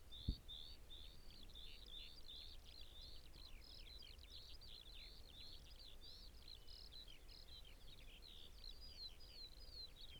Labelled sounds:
Eurasian Skylark (Alauda arvensis)
- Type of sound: song